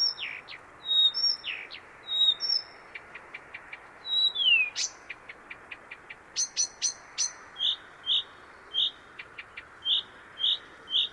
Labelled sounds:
Blyth's Reed Warbler (Acrocephalus dumetorum)